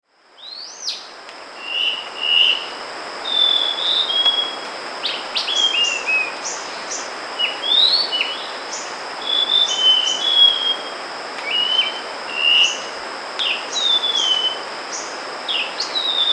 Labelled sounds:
White-tailed Flycatcher (Cyornis concretus)
- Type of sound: song
- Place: Bach Ma, Vietnam
- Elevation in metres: 800